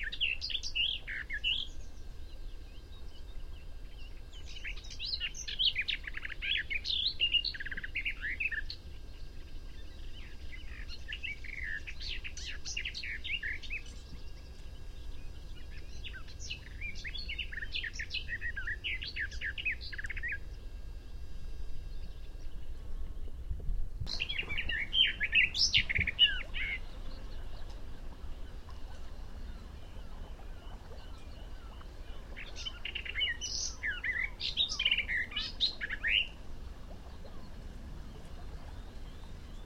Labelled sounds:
Garden Warbler (Sylvia borin)
- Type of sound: song